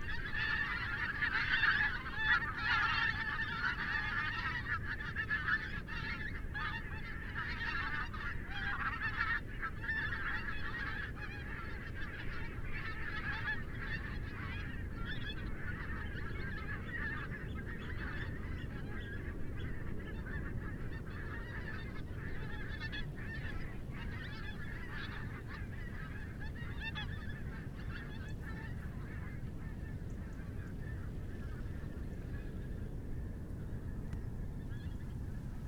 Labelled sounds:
Pink-footed Goose (Anser brachyrhynchus)